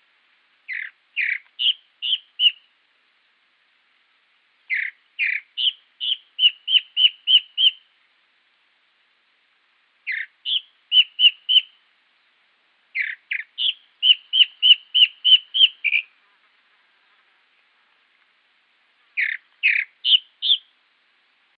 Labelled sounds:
Chalk-browed Mockingbird (Mimus saturninus)
- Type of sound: song